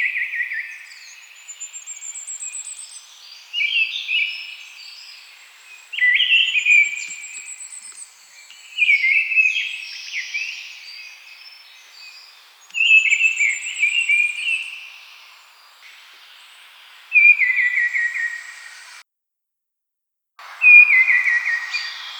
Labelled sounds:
Mistle Thrush (Turdus viscivorus)
- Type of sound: song